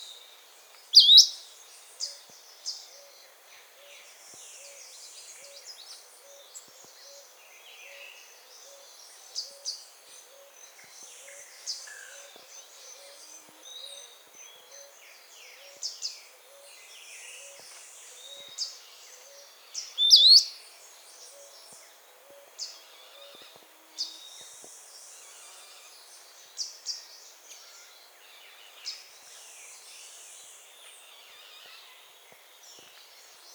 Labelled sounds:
Forest Elaenia (Myiopagis gaimardii)
- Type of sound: song
- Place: Mana Dulce, Cundinamarca, Colombia
- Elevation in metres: 380
- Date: 2020-04-06 09:30